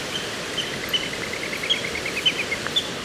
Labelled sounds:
Little Grebe (Tachybaptus ruficollis)
- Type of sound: call
- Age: adult
- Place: Arrondissement de Châlons-en-Champagne (near Belval-en-Argonne), Marne, Grand Est, France
- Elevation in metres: 160
- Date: 2021-03-06 11:00